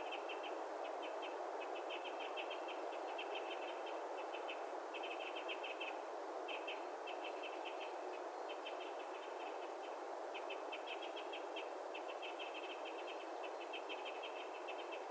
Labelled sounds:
Red Crossbill (Loxia curvirostra)
- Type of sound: call